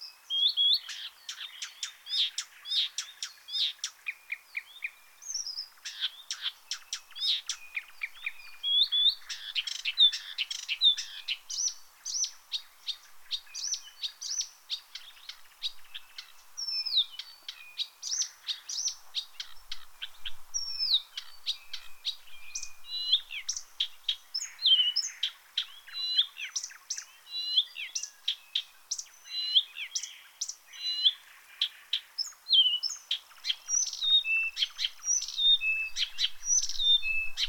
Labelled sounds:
Blyth's Reed Warbler (Acrocephalus dumetorum)